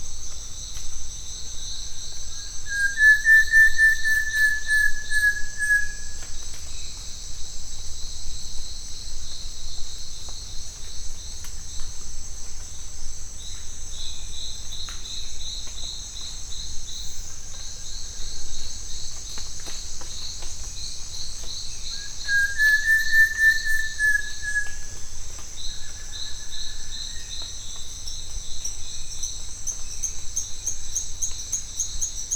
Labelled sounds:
Streak-chested Antpitta (Hylopezus perspicillatus)
- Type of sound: song
- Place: Pipeline Road, Soberania National Park, Panama
- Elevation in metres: 70
- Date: 2018-07-03 09:07